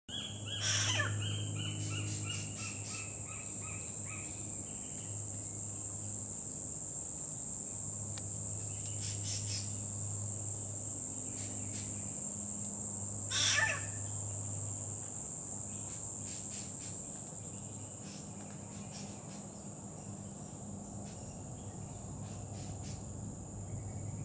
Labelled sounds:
Green Oriole (Oriolus flavocinctus)
- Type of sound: call
- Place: Smithfield, Queensland, Australia
- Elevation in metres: 10
- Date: 2014-03-29 16:00
- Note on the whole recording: Original recording taken from video of bird (on eBird). Rasping call, from close range